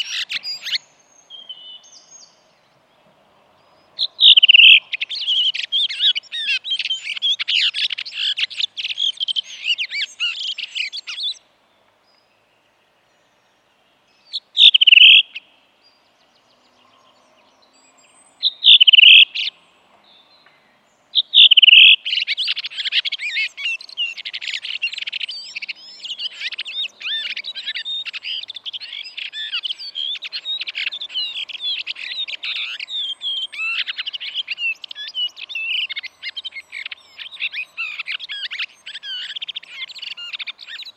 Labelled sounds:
Redwing (Turdus iliacus)
- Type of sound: song